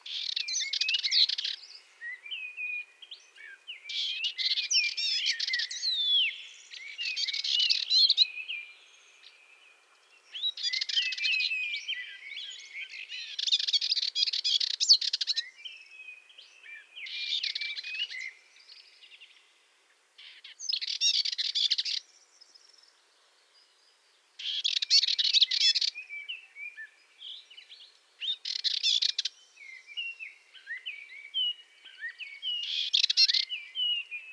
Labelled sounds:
Dartford Warbler (Curruca undata)
- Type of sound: song
- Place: Rogliano, Haute-Corse, Corse, France
- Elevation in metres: 0
- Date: 2019-04-13 07:00